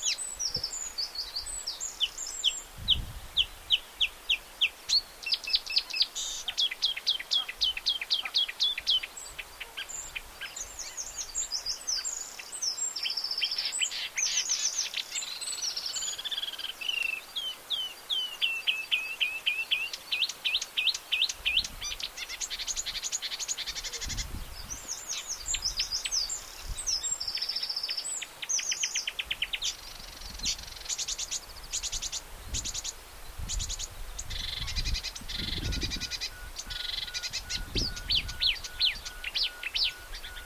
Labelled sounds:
Marsh Warbler (Acrocephalus palustris)
- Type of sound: Song